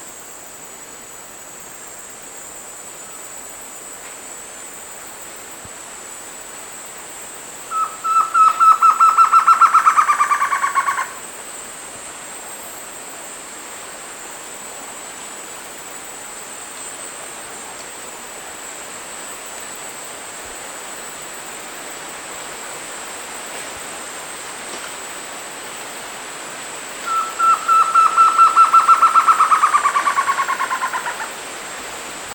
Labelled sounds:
White-tailed Trogon (Trogon chionurus)
- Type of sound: Song